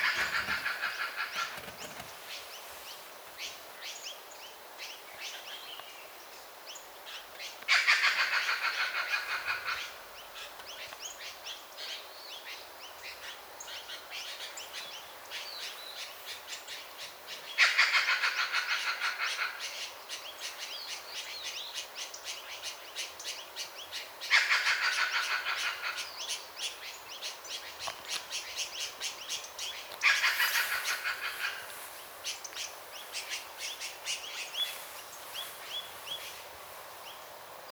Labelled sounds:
Stork-billed Kingfisher (Pelargopsis capensis)
- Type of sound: call